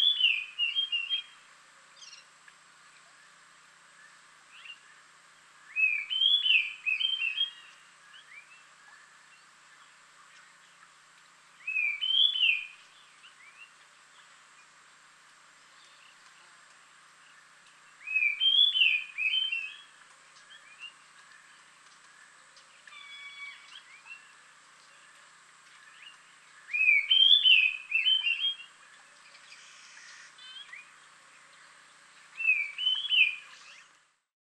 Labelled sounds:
White-browed Scrub Robin (Cercotrichas leucophrys)